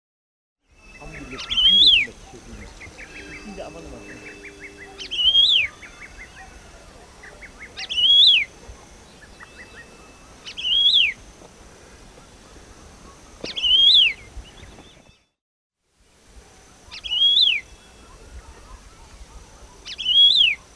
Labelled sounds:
Bhutan Laughingthrush (Trochalopteron imbricatum)
- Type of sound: song
- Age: adult
- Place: Damji, Jigme Dorji National Park, Bhutan
- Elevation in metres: 2200
- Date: 1994-05-23 10:30
- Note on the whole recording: This is the one in a series of recordings that I will upload from an expedition to survey birds in the buffer zone of the proposed Makalu-Barun NP in 1990. Details are published in number 8, Feb. 1993 edition of Forktail, Journal of the Oriental Bird Club. This recording was originally published in edited form on a cassette, Birdsongs of Nepal and, later, the Birdsongs of the Himalayas CD. This is the full recording from my original field cassette